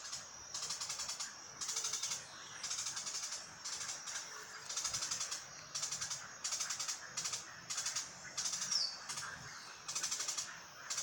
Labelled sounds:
Rufous-and-white Wren (Thryophilus rufalbus)
- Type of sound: call